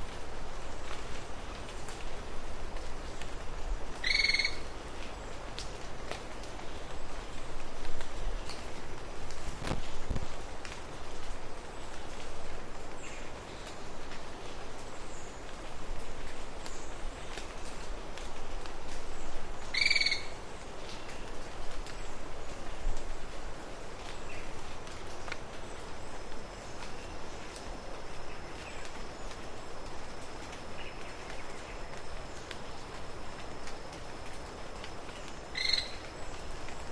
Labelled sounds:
Eye-ringed Tody-Tyrant (Hemitriccus orbitatus)
- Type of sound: song